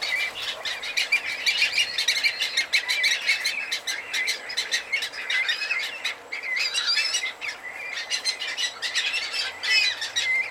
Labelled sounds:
Western Cattle Egret (Bubulcus ibis)
- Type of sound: begging call